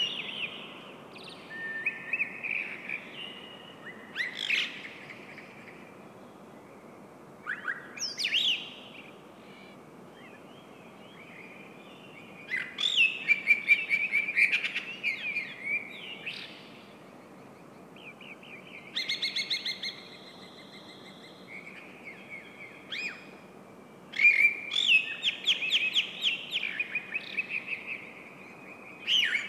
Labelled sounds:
Chinese Blackbird (Turdus mandarinus)